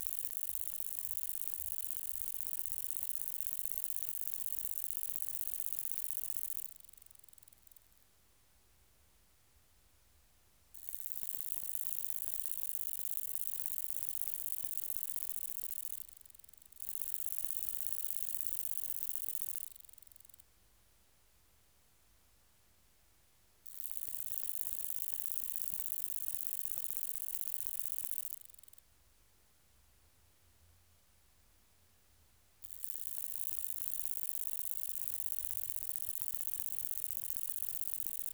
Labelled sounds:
Long-winged Conehead (Conocephalus fuscus)
- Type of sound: calling song